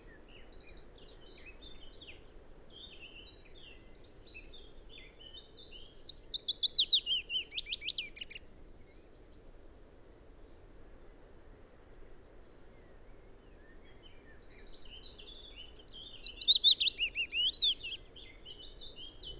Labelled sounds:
Willow Warbler (Phylloscopus trochilus)
- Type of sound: song